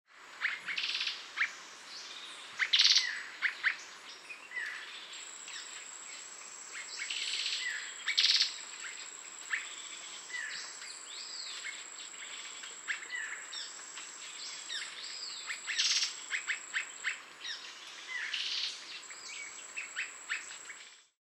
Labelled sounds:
Cinereous Antshrike (Thamnomanes caesius)